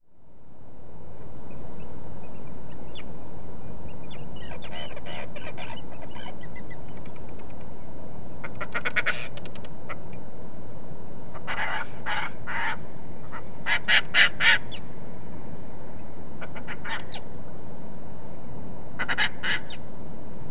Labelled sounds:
Caspian Tern (Hydroprogne caspia)
- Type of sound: call
- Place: Hällögern; Västerbotten, Sweden
- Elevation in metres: 0
- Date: 2021-07-12 23:00